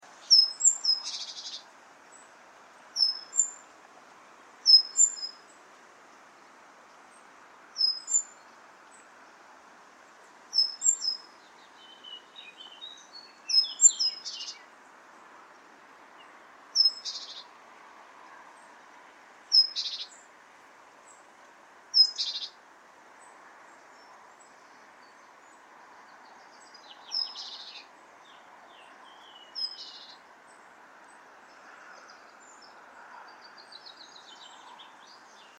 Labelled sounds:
Great Tit (Parus major)
- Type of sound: call
- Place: Estuário do Âncora, Caminha, Viana do Castelo, Portugal
- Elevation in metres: 0
- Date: 2024-04-06 12:37